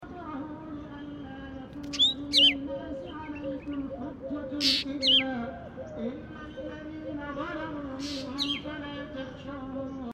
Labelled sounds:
Black Drongo (Dicrurus macrocercus)
- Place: حديقة القرآن دبي الخوانيج (near Dubai), Dubai, United Arab Emirates
- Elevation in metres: 40
- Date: 2022-02-01 10:00